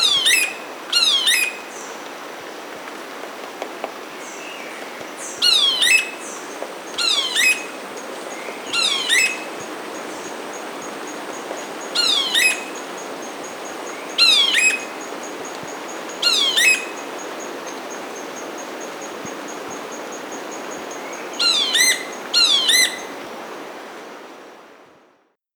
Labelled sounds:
Stripe-cheeked Woodpecker (Piculus callopterus)
- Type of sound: call